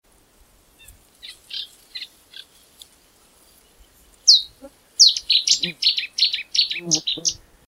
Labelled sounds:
Cetti's Warbler (Cettia cetti)
- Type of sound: song
- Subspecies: cetti
- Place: Etang du Bagnes, Languedoc-Rousillon, France
- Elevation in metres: 0
- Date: 2011-05-12
- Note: from thick bush along a marsh next to a coastal etang